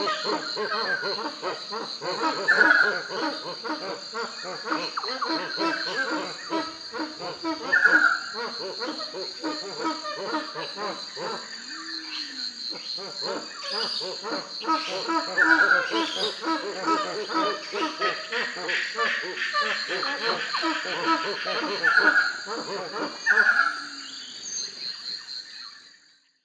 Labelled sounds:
Magpie Goose (Anseranas semipalmata)
- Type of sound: call